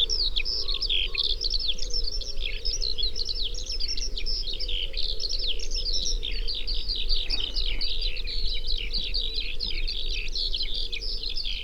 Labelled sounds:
Eurasian Skylark (Alauda arvensis)
- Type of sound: song